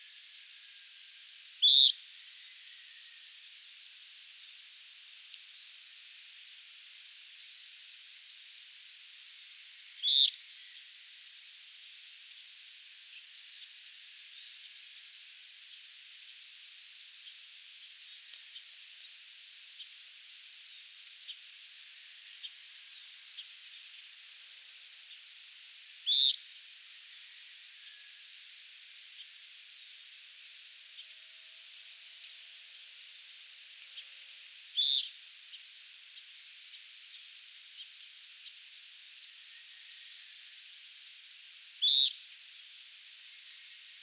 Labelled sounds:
Western Wood Pewee (Contopus sordidulus)
- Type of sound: song
- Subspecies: veliei
- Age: adult
- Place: Tacámbaro, Michoacán, Mexico
- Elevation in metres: 1500
- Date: 2020-07-11 07:30